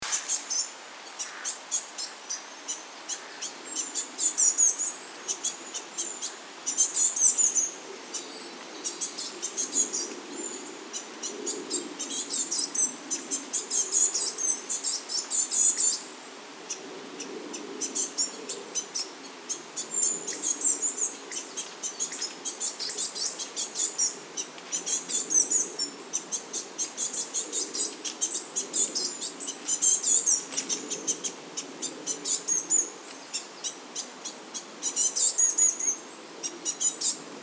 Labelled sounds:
Coal Tit (Periparus ater)
- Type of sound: begging call, call
- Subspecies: britannicus
- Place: Acres Down, New Forest, Hampshire, England, United Kingdom
- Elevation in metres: 60
- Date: 2016-06-16 15:50
- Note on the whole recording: An adult with two fully fledged birds calling in lower canopy, but different family than on XC324206, XC324207